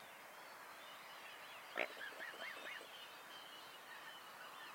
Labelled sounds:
Mute Swan (Cygnus olor)
- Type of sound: call
- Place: Oudewater, Oudewater, Utrecht, Netherlands
- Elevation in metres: 0
- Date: 2019-11-05 16:30
- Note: This call was given by an adult swimming in a small ditch with its parner and 1st winter. It was probably given as a reaction to my close presence